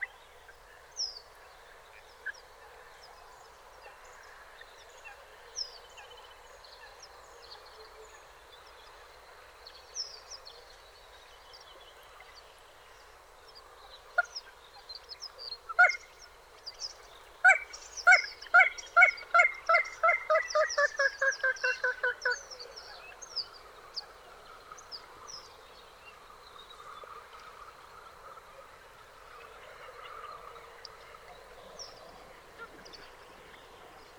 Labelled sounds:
Little Crake (Zapornia parva)
- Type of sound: song